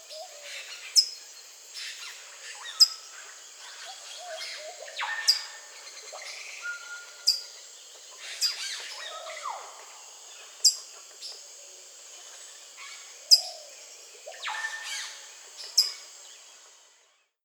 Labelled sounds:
Masked Crimson Tanager (Ramphocelus nigrogularis)
- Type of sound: call
- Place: Reserva Natural Palmarí, Rio Javarí, AM, Brazil
- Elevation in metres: 80
- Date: 2018-10-24 17:00